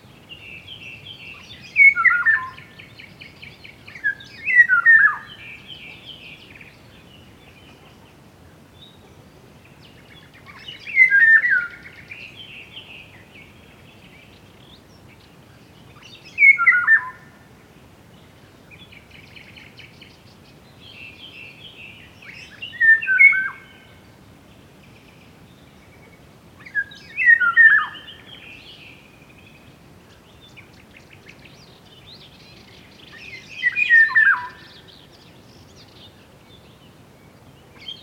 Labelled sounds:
Eurasian Golden Oriole (Oriolus oriolus)
- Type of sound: song